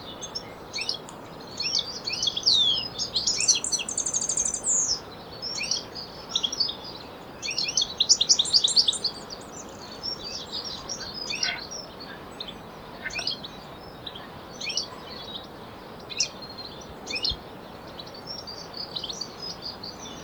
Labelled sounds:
European Goldfinch (Carduelis carduelis)
- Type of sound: subsong